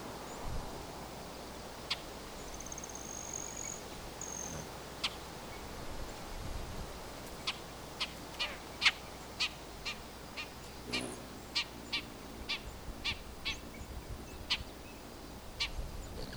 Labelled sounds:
Scott's Oriole (Icterus parisorum)
- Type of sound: call